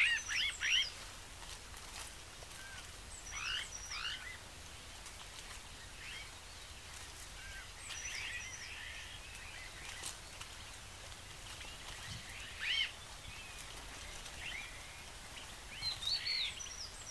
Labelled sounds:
Iberian Magpie (Cyanopica cooki)
- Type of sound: call